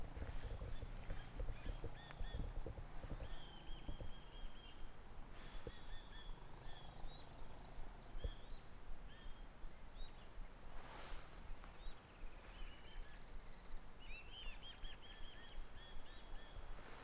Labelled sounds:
Southern Mountain Cacique (Cacicus chrysonotus)
- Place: Inguilpata (near Cohechán), Luya, Amazonas, Peru
- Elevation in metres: 3200
- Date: 2021-12-17 08:00